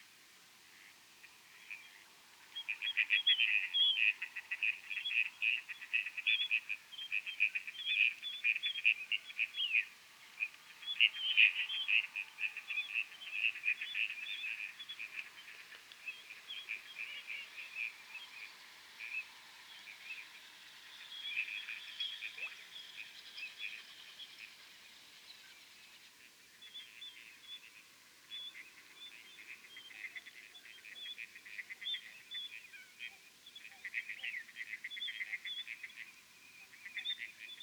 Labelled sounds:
Gadwall (Mareca strepera)